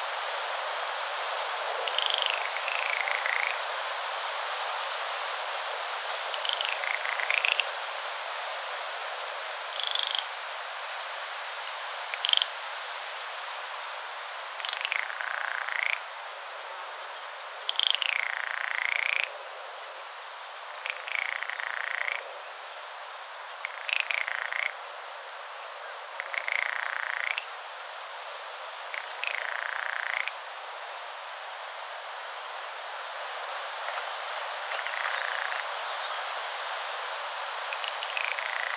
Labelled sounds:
Baillon's Crake (Zapornia pusilla)
- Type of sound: song